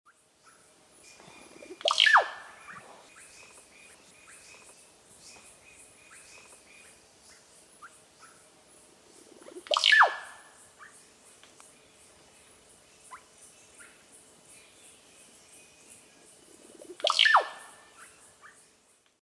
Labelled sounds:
Russet-backed Oropendola (Psarocolius angustifrons)
- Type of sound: call, song, calls
- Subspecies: angustifrons
- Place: Napo: 'Cabañas San Isidro', 1-2 km SW Cosanga, Ecuador
- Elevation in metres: 2050